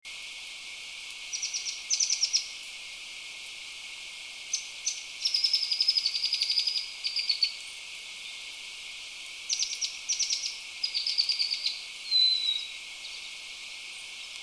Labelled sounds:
Yellowhead (Mohoua ochrocephala)
- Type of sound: song
- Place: Roteburn, New Zealand
- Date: 2004-12-14